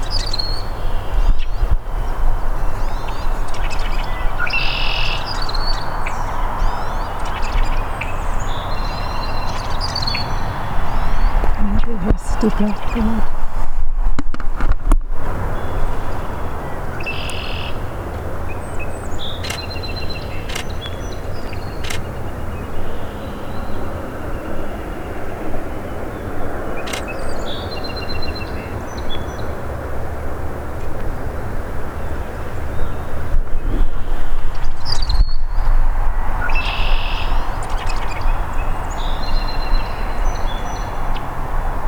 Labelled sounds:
Rusty Blackbird (Euphagus carolinus)